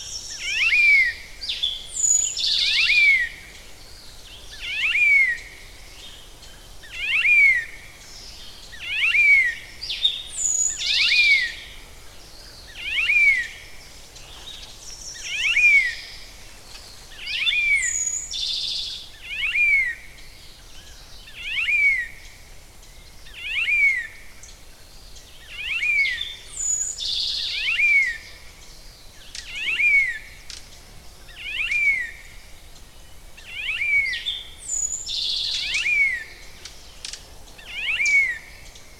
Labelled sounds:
Chestnut-sided Shrike-Vireo (Vireolanius melitophrys)
- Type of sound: song